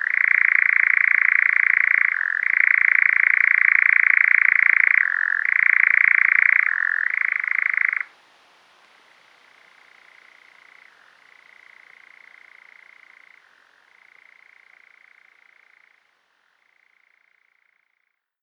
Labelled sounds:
European Nightjar (Caprimulgus europaeus)
- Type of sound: song